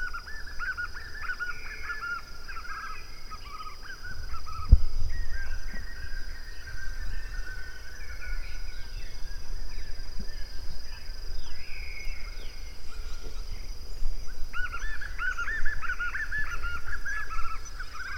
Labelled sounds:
White-eared Puffbird (Nystalus chacuru)
- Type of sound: song